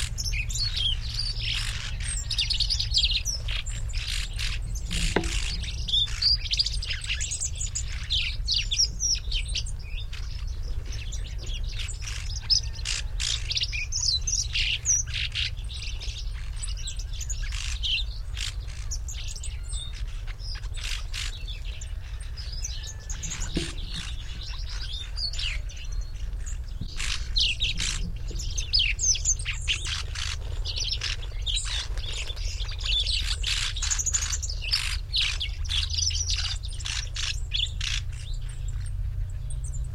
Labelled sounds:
Lark Sparrow (Chondestes grammacus)
- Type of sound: song